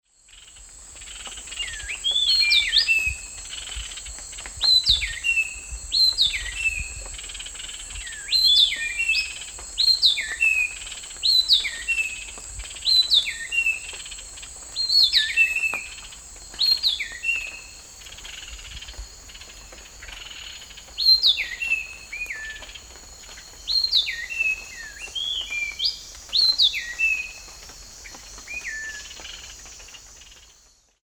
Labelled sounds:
White-breasted Wood Wren (Henicorhina leucosticta)
- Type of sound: song
- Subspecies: inornata
- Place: Esmeraldas: Playa de Oro, village and vicinity, Río Santiago, Ecuador
- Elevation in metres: 70
- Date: 1997-04-19